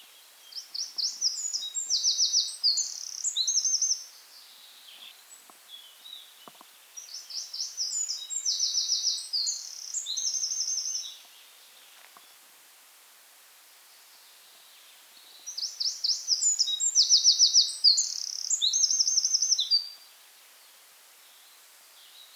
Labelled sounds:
Eurasian Wren (Troglodytes troglodytes)
- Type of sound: song